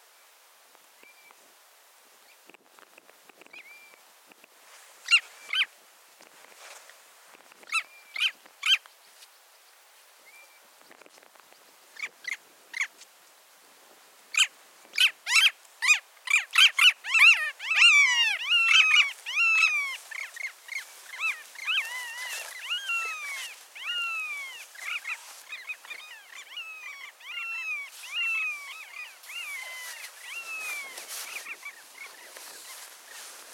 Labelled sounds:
Long-tailed Jaeger (Stercorarius longicaudus)